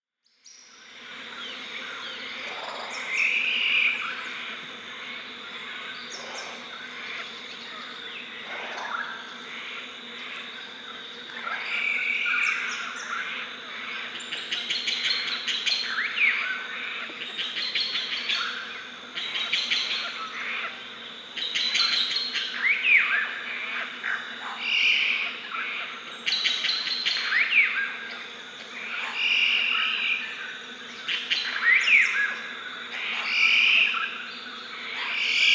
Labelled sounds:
Superb Lyrebird (Menura novaehollandiae)
- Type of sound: song
- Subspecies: novaehollandiae
- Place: Coorongooba campground, Wollemi NP, New South Wales, Australia
- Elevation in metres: 280
- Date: 2019-03-04 09:30
- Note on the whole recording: Variety of mechanical gurgles and trills along with some whistles and mimicry of Pied Currawong and Wedge-tailed Eagle